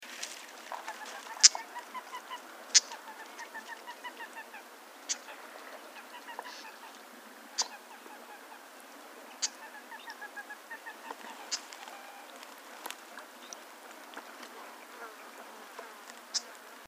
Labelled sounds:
Wren-like Rushbird (Phleocryptes melanops)
- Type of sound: call
- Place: Chucuita, Lake Titicaca, Puno, Peru
- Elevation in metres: 3850
- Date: 2009-11-04 09:00